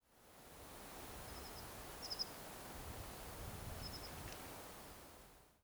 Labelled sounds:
Dunnock (Prunella modularis)
- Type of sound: call, nocturnal flight call
- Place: Schlappinerjoch, Gargellen, Bez. Bludenz, Vorarlberg, Austria
- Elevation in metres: 2200
- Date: 2021-10-02 06:55
- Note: mountain pass, 2200m asl, migration, "DawnMig"